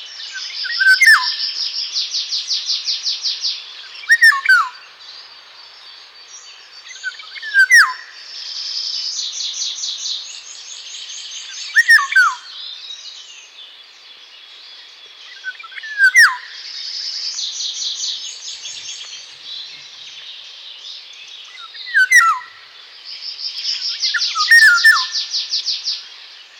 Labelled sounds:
Eurasian Golden Oriole (Oriolus oriolus)
- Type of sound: song